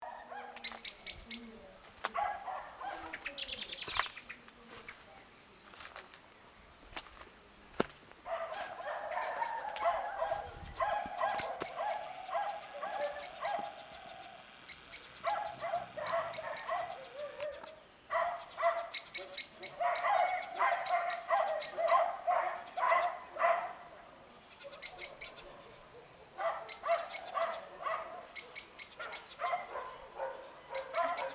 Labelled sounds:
Common Blackbird (Turdus merula)
- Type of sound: alarm call, subsong
- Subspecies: merula
- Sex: male
- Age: adult
- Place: Toky, Pidvolochys'kyi district, Ternopil's'ka oblast, Ukraine
- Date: 2021-04-01 19:51